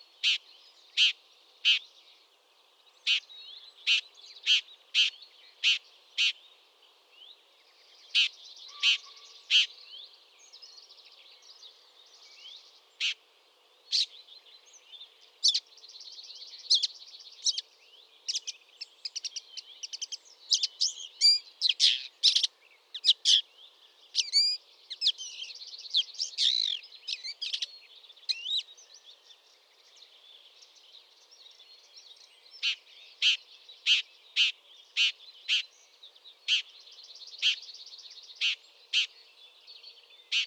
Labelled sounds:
Red-backed Shrike (Lanius collurio)